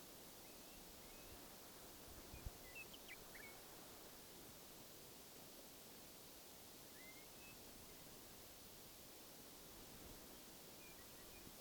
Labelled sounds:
Long-billed Curlew (Numenius americanus)
- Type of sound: alarm call, call
- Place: Ethridge, Toole County, Montana, United States
- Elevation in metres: 1100
- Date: 2017-05-30 19:49